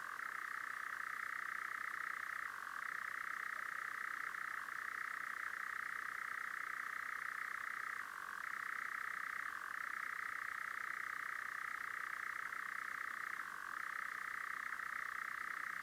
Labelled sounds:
European Nightjar (Caprimulgus europaeus)
- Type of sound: song